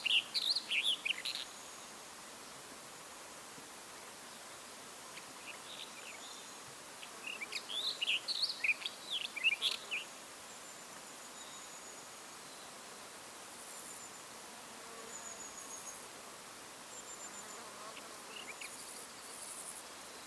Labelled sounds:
Black Wheatear (Oenanthe leucura)
- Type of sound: song